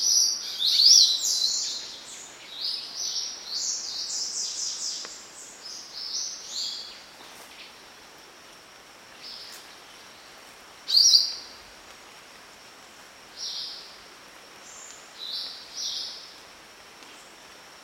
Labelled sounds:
Principe Seedeater (Crithagra rufobrunnea)
- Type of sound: call